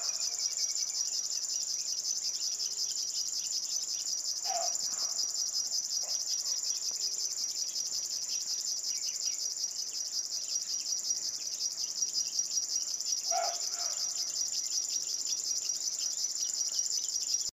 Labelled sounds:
River Warbler (Locustella fluviatilis)
- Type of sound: song